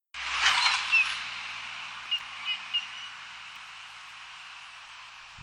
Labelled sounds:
Whistling Heron (Syrigma sibilatrix)
- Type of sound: flight call
- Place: Aeroporto Municipal de Ubatuba/SP - Brazil, Brazil
- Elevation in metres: 5
- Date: 2017-01-31 12:02
- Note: Gravação bem ruim, mas foi a única que consegui desta espécie até o momento. Eram duas aves que se perseguiam em voo pelos campos do Aeroporto Municipal de Ubatuba, e neste momento emitiam esses gritos de briga. Era um dia quente e ensolarado de verão